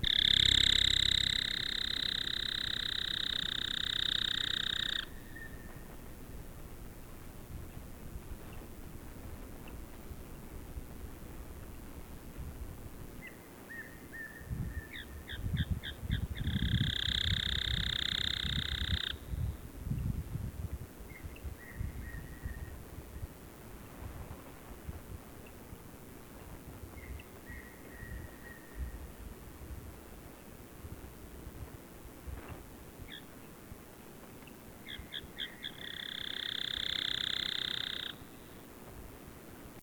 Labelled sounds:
Paramo Tapaculo (Scytalopus opacus)
- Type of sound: call